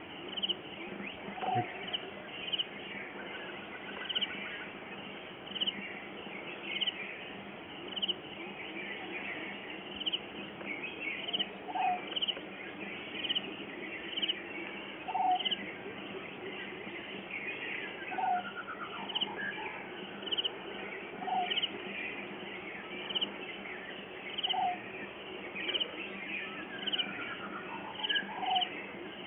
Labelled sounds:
Oriental Scops Owl (Otus sunia)
- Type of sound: song
- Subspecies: modestus
- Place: Shyam Nagar, North Andaman Islands India, India
- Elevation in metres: 10
- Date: 2022-03-19 04:56
- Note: Same as XC723007